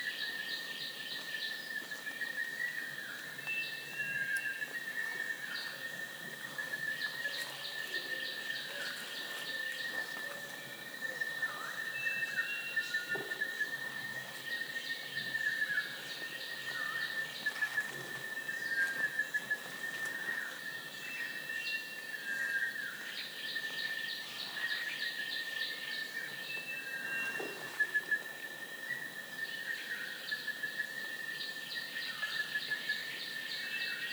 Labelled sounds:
Green-breasted Pitta (Pitta reichenowi)
- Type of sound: flight call